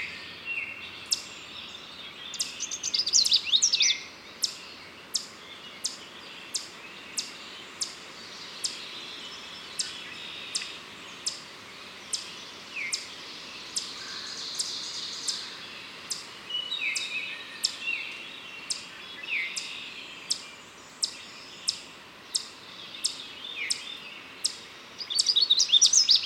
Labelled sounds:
Canada Warbler (Cardellina canadensis)
- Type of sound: song